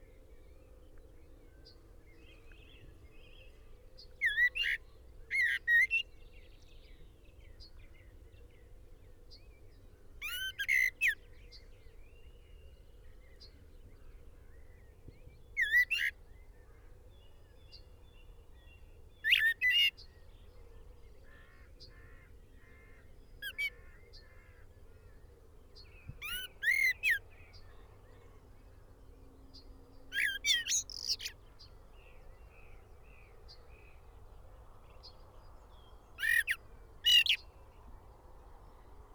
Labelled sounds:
Common Blackbird (Turdus merula)
- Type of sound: song